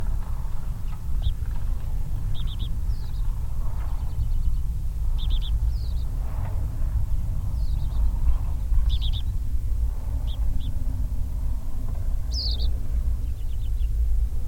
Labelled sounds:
Pink-billed Lark (Spizocorys conirostris)
- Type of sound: alarm call, call, flight call, aggresive call
- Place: Molemole Local Municipality (near Morowe), Central, Limpopo, South Africa
- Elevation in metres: 1100
- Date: 2009-04-06 11:00